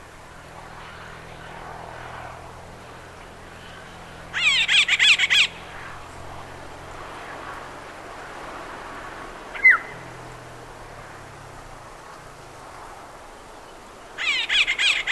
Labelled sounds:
Black-lored Babbler (Turdoides sharpei)
- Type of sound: call